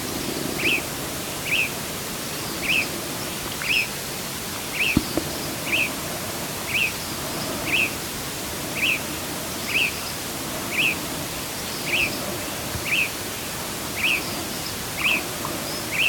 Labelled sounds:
Chilean Elaenia (Elaenia chilensis)
- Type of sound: dawnsong